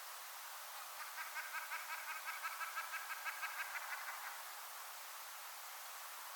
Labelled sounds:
Common Shelduck (Tadorna tadorna)
- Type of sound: nocturnal flight call
- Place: Bremerhaven, Bremen, Germany
- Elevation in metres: 10
- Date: 2020-04-11 03:00